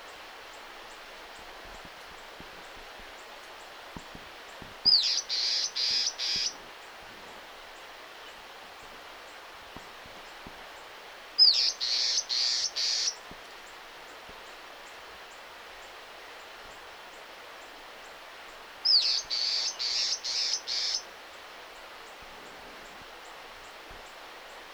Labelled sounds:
Rufous-tailed Antbird (Drymophila genei)
- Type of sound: song